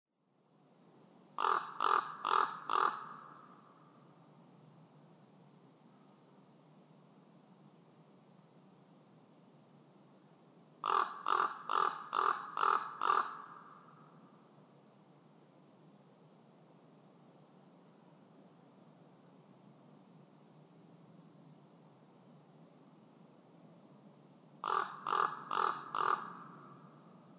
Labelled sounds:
Northern Raven (Corvus corax)
- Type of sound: call
- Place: Saunja, Noarootsi Parish, Lääne maakond, Estonia
- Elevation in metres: 0
- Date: 2017-03-13 11:10
- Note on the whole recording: Various calls of pair in nesting area. Recorded from webcam White-tailed eagle (Merikotkas) , Saunja bay, Lääne County, Estonia